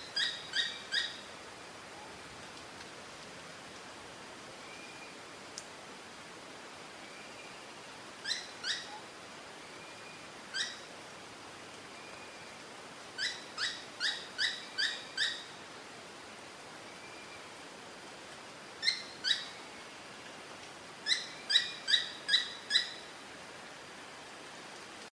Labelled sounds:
Buff-throated Tody-Tyrant (Hemitriccus rufigularis)
- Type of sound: song